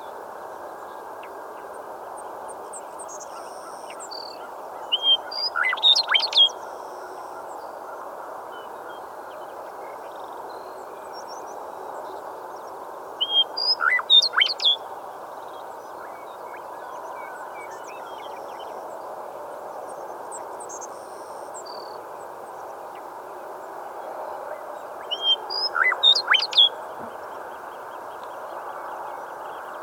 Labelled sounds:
Western Meadowlark (Sturnella neglecta)